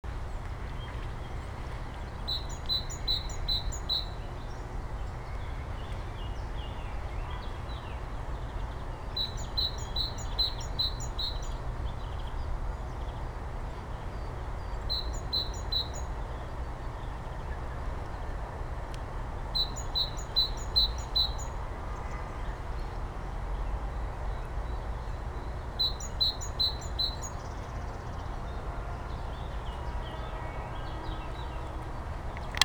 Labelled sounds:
Great Tit (Parus major)
- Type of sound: song
- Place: Simferopol, Ukraine
- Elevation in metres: 260
- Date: 2018-04-19 09:00
- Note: City garden